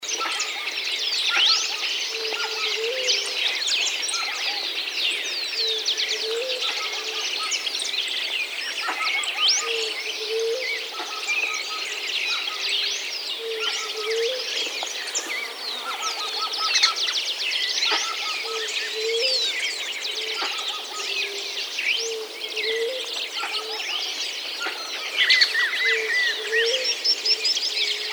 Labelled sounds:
Yungas Guan (Penelope bridgesi)
- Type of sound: call
- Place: Presa near Comarapa, Santa Cruz, Bolivia
- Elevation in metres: 1700
- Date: 2012-12-31 08:00
- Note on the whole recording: Natural calls from unseen bird in valley with dense tree growth in hilly deciduous woodland